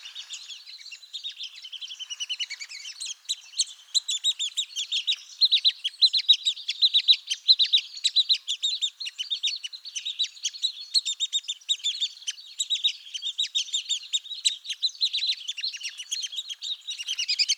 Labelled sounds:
Pygmy Nuthatch (Sitta pygmaea)
- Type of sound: call